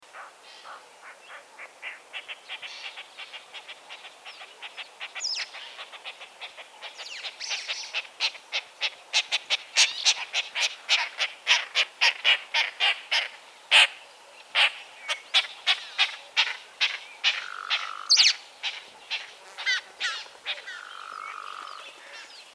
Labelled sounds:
Lilac-breasted Roller (Coracias caudatus)
- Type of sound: call
- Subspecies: caudatus
- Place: Ndutu Safari Lodge, Ngorongoro, Arusha Region, Tanzania
- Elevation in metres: 1600
- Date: 2017-11-03 07:38